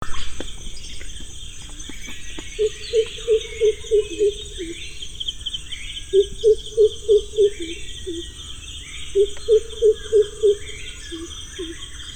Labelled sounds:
Greater Coucal (Centropus sinensis)
- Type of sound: call
- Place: Paikul Village, Melauli, Goa, India
- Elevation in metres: 100
- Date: 2010-05-07 09:00